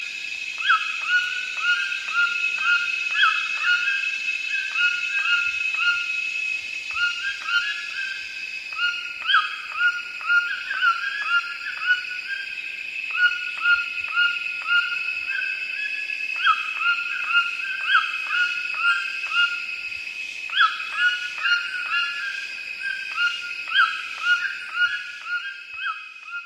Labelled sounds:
White-throated Toucan (Ramphastos tucanus)
- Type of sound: song
- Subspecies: tucanus
- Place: Saül, French Guiana
- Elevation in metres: 220
- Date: 2017-08-27 11:30
- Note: A couple duetting (female in background with higher pitch)